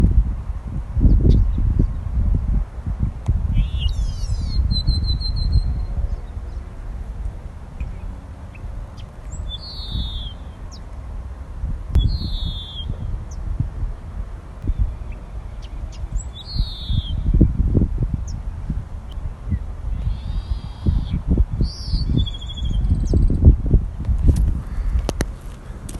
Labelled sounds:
Yellow-hooded Blackbird (Chrysomus icterocephalus)
- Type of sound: aberrant, call
- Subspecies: bogotensis
- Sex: male
- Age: adult
- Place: Ecoparque Sabana, Colombia
- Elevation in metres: 2600
- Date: 2020-12-16 16:00